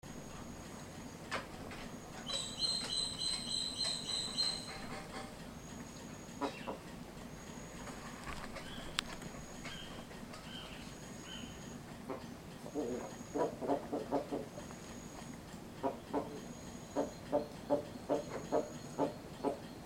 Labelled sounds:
Grey Goshawk (Accipiter novaehollandiae)
- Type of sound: call
- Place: Cassowary House, Kuranda, Queensland, Australia
- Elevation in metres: 360
- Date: 2012-12-23 07:30
- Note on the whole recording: The Grey Goshawk may be a fledged juvenile